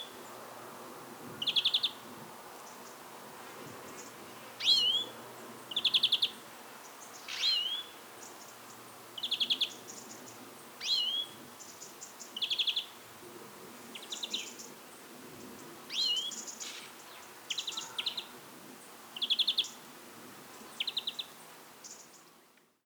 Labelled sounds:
European Greenfinch (Chloris chloris)
- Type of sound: song